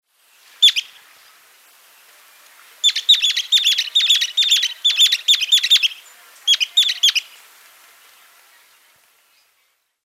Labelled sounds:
D'Orbigny's Chat-Tyrant (Ochthoeca oenanthoides)
- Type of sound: song
- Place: Putre, XV Region, Chile
- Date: 2001-07-29